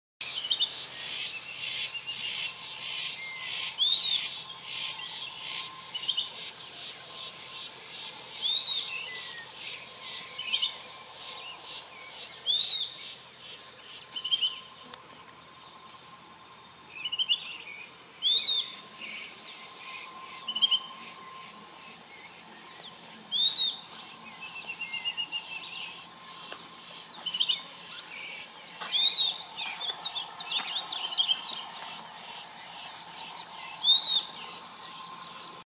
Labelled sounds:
Piratic Flycatcher (Legatus leucophaius)
- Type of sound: call, song
- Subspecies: leucophaius
- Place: Lagunillas, Cordillera, Santa Cruz Department, Bolivia
- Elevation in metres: 900
- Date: 2018-12-12 14:55
- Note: at least three different types of vocalisations from just one bird